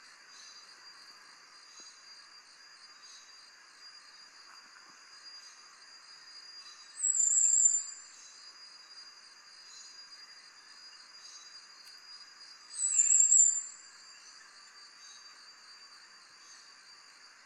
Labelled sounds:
Yellow-breasted Warbler (Phylloscopus montis)